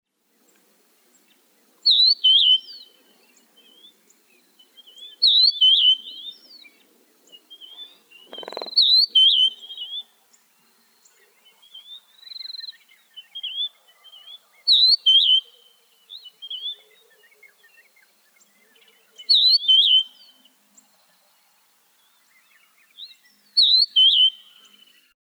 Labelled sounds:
Rufous-naped Lark (Mirafra africana)
- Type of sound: song
- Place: East part of Queen Elizabeth National Park, Uganda
- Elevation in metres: 950
- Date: 2015-03-03 07:35